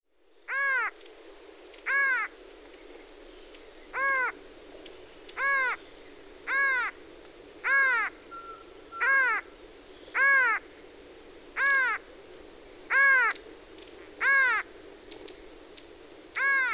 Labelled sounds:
Variable Antshrike (Thamnophilus caerulescens)
- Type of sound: call
- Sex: male
- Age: adult
- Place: Boa Nova, Bahia, Brazil
- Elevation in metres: 1000
- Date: 2020-07-15 08:30